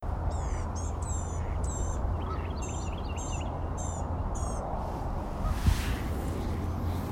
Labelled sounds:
Blue-grey Gnatcatcher (Polioptila caerulea)
- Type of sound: song
- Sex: male
- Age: adult
- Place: Kenilworth Park & Aquatic Gardens (near Washington), District of Columbia, District of Columbia, United States
- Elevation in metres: 10
- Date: 2019-04-10 6:54